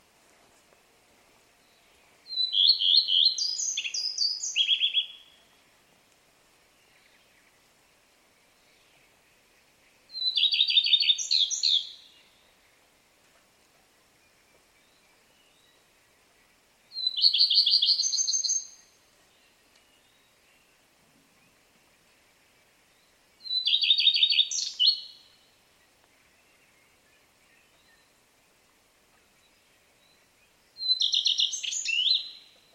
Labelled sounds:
Common Redstart (Phoenicurus phoenicurus)
- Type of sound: song
- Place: Trögden, Uppsala län, Sweden
- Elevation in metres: 10
- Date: 2016-06-22 01:56